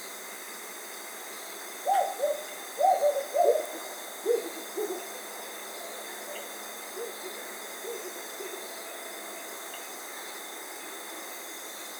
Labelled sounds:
African Wood Owl (Strix woodfordii)